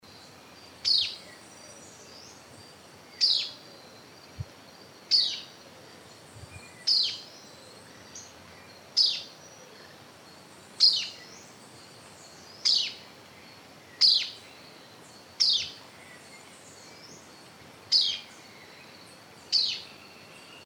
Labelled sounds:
Black-capped Foliage-gleaner (Philydor atricapillus)
- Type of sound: call
- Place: Rio Preto, Itanhaém, São Paulo, Brazil
- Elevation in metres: 20
- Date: 2016-12-22 09:30